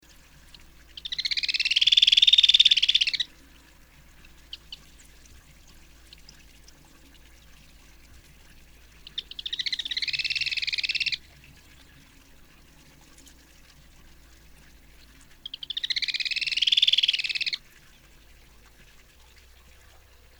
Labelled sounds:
Buff-breasted Earthcreeper (Upucerthia validirostris)
- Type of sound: song
- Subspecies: jelskii
- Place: Paso Condorsencca, Ayacucho, Peru
- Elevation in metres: 4150
- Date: 2011-03-30 09:50
- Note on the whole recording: in response to playback of Cordilleran Canastero